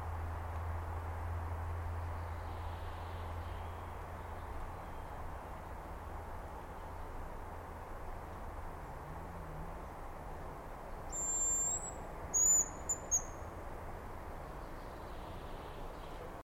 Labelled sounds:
Hazel Grouse (Tetrastes bonasia)
- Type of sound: song